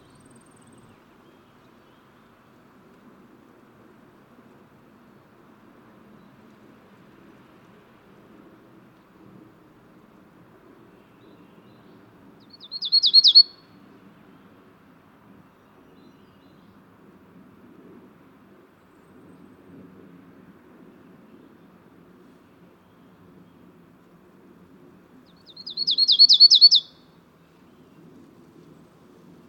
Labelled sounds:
Myrtle Warbler (Setophaga coronata)
- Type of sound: song